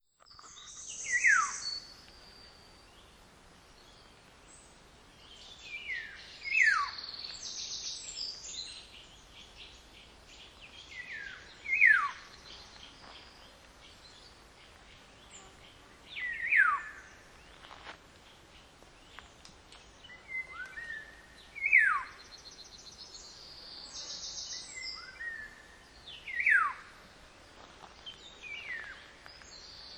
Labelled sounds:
Eurasian Golden Oriole (Oriolus oriolus)
- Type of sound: song
- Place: Gmina Twardogóra (near Olszówka), oleśnicki, Województwo dolnośląskie, Poland
- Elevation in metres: 140
- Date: 2015-07-19 06:55